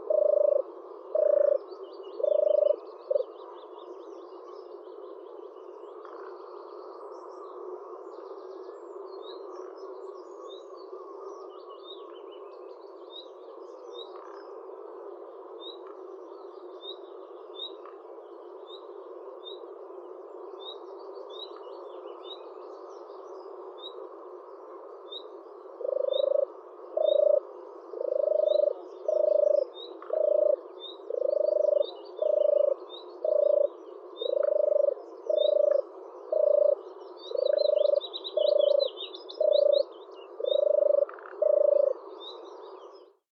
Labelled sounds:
European Turtle Dove (Streptopelia turtur)